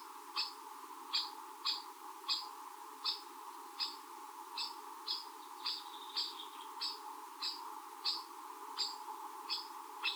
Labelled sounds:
Great Spotted Woodpecker (Dendrocopos major)
- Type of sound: alarm call